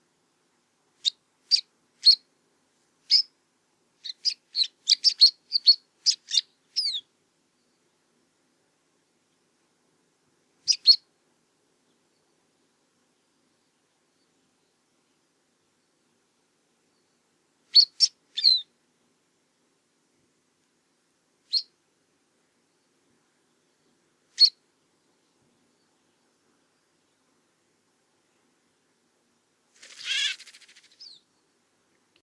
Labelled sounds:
White-winged Snowfinch (Montifringilla nivalis)
- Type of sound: song